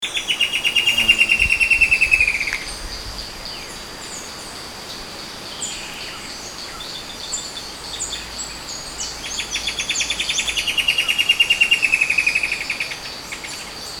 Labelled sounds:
Straight-billed Woodcreeper (Dendroplex picus)
- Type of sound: canto
- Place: Parque das Trilhas, Guaramiranga-CE, Ceará, Brazil
- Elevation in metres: 880
- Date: 2016-02-04 08:15